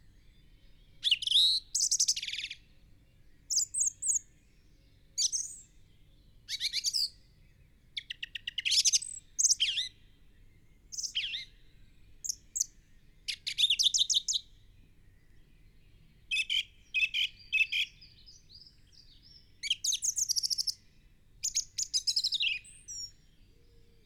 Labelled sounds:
Song Thrush (Turdus philomelos)
- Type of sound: song